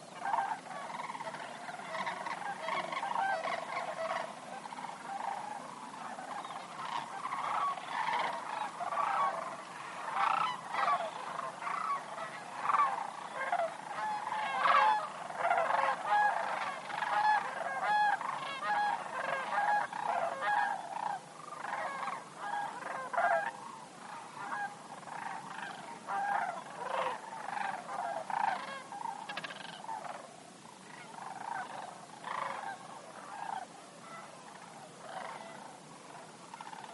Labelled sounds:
Sandhill Crane (Antigone canadensis)
- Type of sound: call